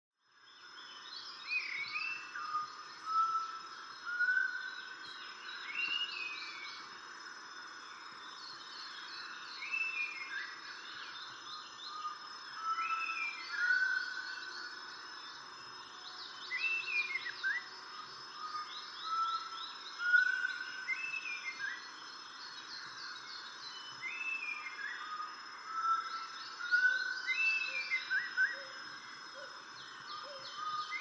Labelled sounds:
Black Cuckoo (Cuculus clamosus)
- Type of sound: song
- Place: Oribi gorge, Kwazulu-Natal, South Africa
- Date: 2014-10-31 06:00